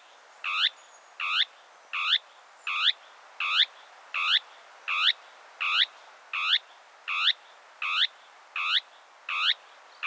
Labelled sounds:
Dusky Tapaculo (Scytalopus fuscus)
- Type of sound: song